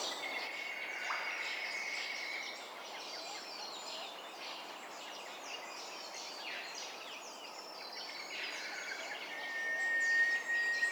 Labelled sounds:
Eastern Whipbird (Psophodes olivaceus)
- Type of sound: song
- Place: Maroochy Wetlands, Bli Bli, Queensland, Australia
- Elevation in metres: 10
- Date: 2015-07-07 07:22